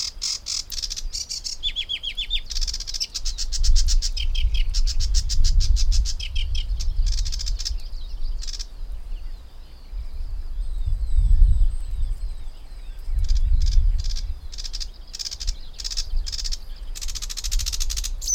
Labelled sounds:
Sedge Warbler (Acrocephalus schoenobaenus)
- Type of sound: song